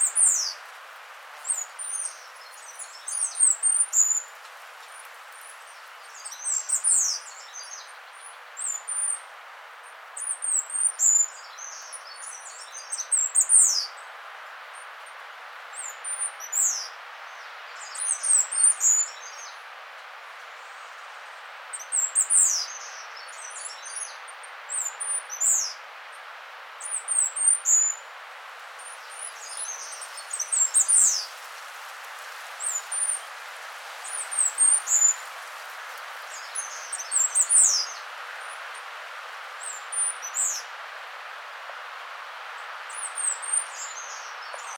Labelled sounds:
White-browed Brushfinch (Arremon torquatus)
- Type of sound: song